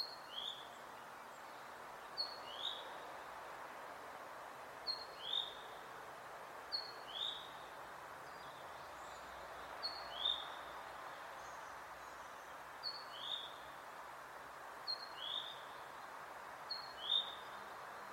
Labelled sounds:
Great Tit (Parus major)
- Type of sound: song